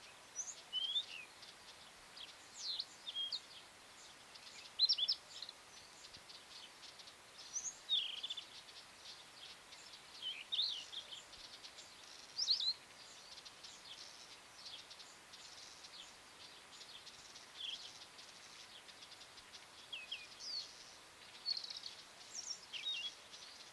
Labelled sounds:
Rufous-tailed Scrub Robin (Cercotrichas galactotes)
- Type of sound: song